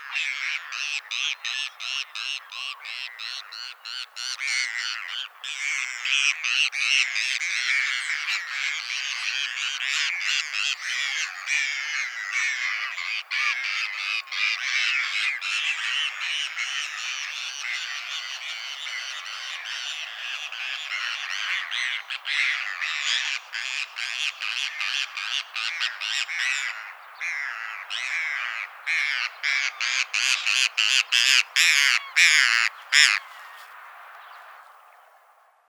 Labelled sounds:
Bonaparte's Gull (Chroicocephalus philadelphia)
- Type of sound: flight call